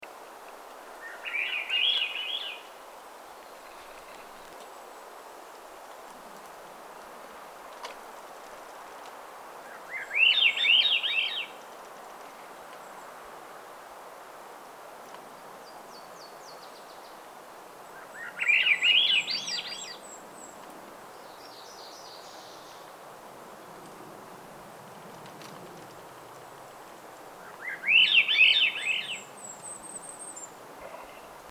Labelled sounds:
Swainson's Thrush (Catharus ustulatus)
- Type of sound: song
- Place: Keenes Horse Camp/ Muddy Meadows Area, Skamania County, Washington, United States
- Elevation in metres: 1300
- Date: 2015-06-17 11:49